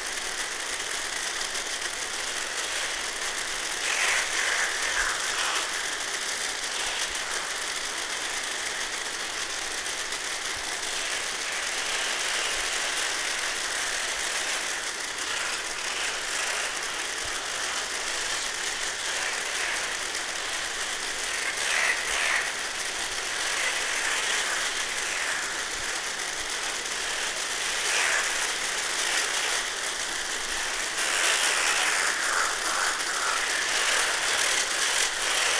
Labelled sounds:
Oilbird (Steatornis caripensis)